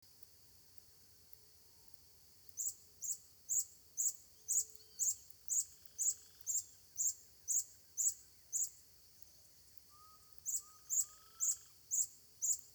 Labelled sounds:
Planalto Hermit (Phaethornis pretrei)
- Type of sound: song
- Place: Rio Verde, Goiás, Brazil
- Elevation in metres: 750
- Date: 2022-07-31 06:00